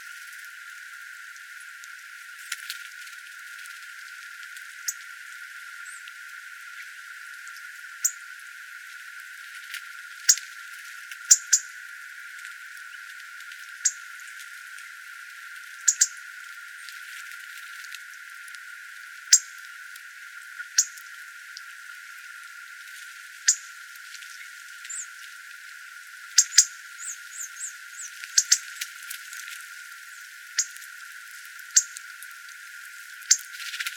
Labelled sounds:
Hawfinch (Coccothraustes coccothraustes)
- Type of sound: call